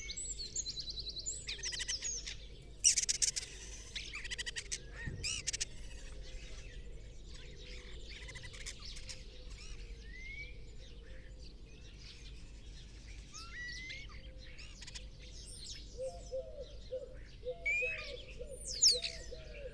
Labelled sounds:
Common Starling (Sturnus vulgaris)
- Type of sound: call